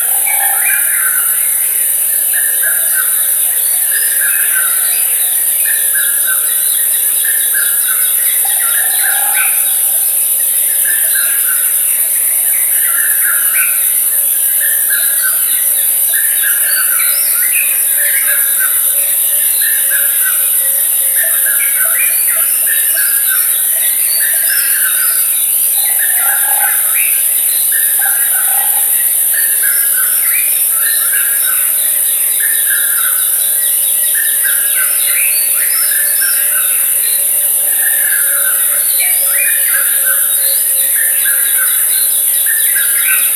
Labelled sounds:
Red-chested Cuckoo (Cuculus solitarius)
- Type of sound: song